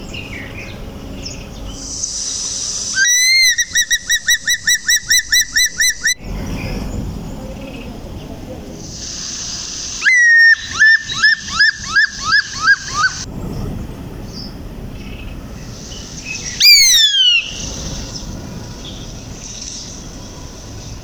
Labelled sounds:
Lizard Buzzard (Kaupifalco monogrammicus)
- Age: adult
- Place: University Campus, Maiduguri, Borno, Nigeria
- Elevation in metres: 340
- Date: 2020-09-17 11:30
- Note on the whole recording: Possibly same individual as XC589156 or there may have been a Dark Chanting Goshawk also present. Bird on a apple-ring acacia (Faidherbia albida). This is a native deciduous legume tree that is currently sprouting new green leaves. Bird making intermitent vocalization. Approximately 2-3 minutes after one of these vocalizations the bird was seen diving into the ground vegetation where it stayed for a few seconds then went back up to the branch with a lizard or skink